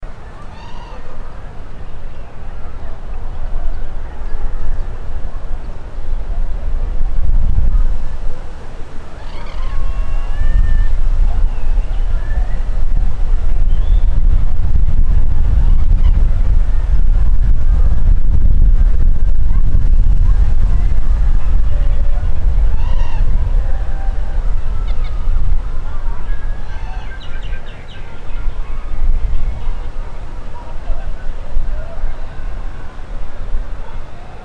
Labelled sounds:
Common Moorhen (Gallinula chloropus)
- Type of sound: call
- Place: Lac Tsarasaotra, Madagascar
- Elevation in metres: 1300
- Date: 2021-08-15 07:55